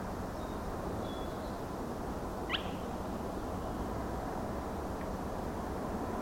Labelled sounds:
Spotted Crake (Porzana porzana)
- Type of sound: nocturnal flight call
- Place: Mouroux, Seine-et-Marne, Île-de-France, France
- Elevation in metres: 140
- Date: 2023-04-07 05:00